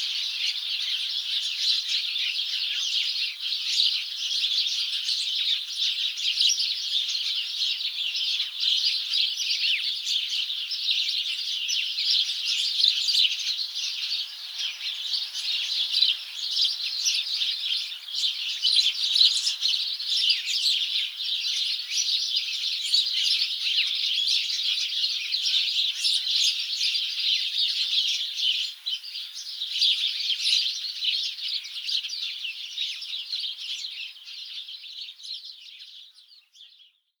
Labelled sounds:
House Sparrow (Passer domesticus)